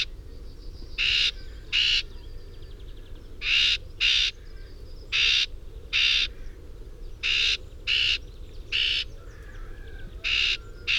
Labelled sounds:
Common Whitethroat (Curruca communis)
- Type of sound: call